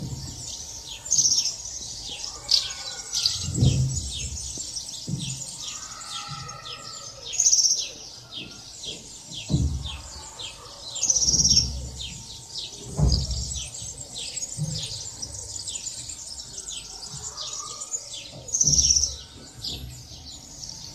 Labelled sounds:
European Serin (Serinus serinus)
- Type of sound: song
- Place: Montánchez, Cáceres, Extremadura, Spain
- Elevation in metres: 700
- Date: 2017-06-02 13:30